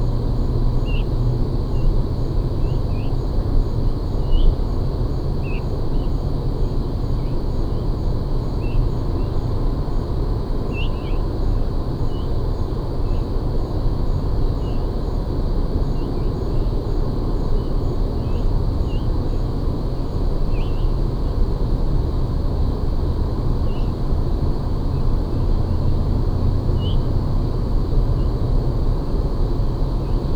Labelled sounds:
Veery (Catharus fuscescens)
- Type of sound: nocturnal flight call
- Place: Elkins Park, PA, United States
- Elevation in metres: 60
- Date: 2013-09-08 05:43